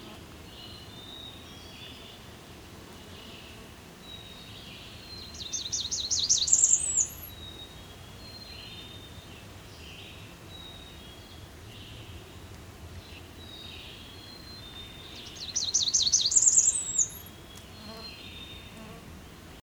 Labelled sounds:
Blackburnian Warbler (Setophaga fusca)
- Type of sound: song